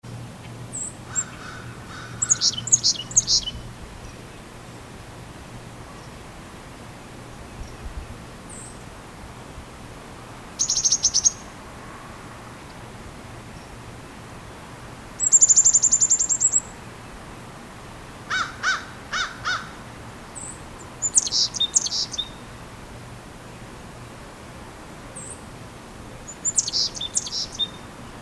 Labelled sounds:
Carolina Chickadee (Poecile carolinensis)
- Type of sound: call
- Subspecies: carolinensis
- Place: United States Knoxville, Tennessee, United States
- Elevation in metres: 150
- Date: 2011-01-26